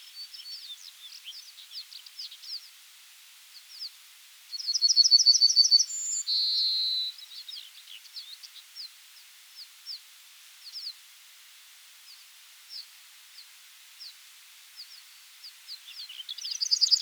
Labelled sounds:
Pine Bunting (Emberiza leucocephalos)
- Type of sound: song